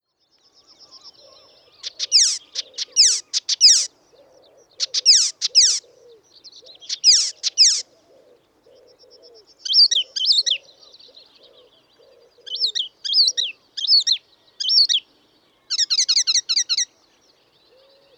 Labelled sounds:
Icterine Warbler (Hippolais icterina)
- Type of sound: song
- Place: Blåvands Huk, Denmark
- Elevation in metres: 10
- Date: 2020-05-21 08:20